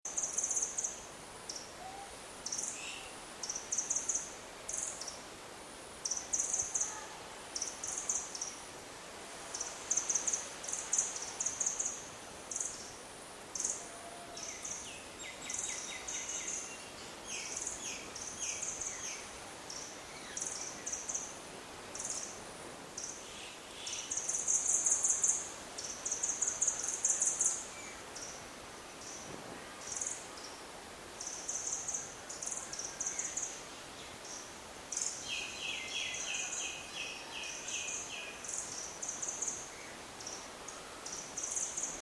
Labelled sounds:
Red Fody (Foudia madagascariensis)
- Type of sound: song
- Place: Baie Beau Vallon, Mahe, Seychelles
- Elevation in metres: 5
- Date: 2012-04-21
- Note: In same forest near beach as in previous recording, but a different individual